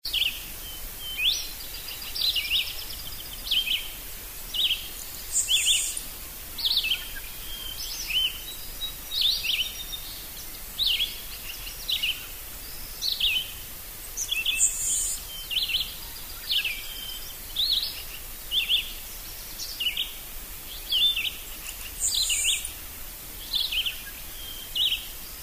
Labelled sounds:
Red-eyed Vireo (Vireo olivaceus)
- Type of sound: song
- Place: Invermay No. 305 (near Invermay), Division No. 9, Saskatchewan, Canada
- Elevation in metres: 550
- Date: 2013-06-17 06:00